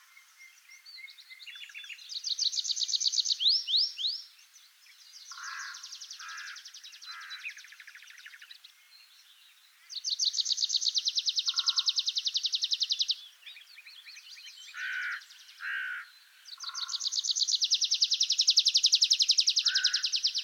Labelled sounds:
Tree Pipit (Anthus trivialis)
- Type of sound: song